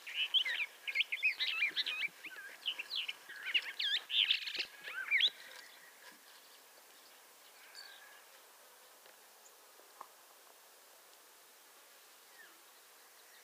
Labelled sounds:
Grey Thrasher (Toxostoma cinereum)
- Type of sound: song